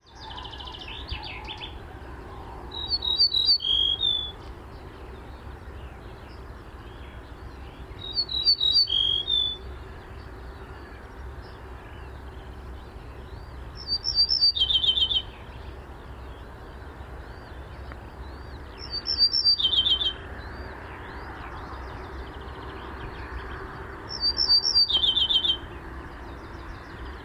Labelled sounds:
Ortolan Bunting (Emberiza hortulana)
- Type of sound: song
- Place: Berlin, Berlin, Germany
- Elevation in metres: 70
- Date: 2015-04-25 08:00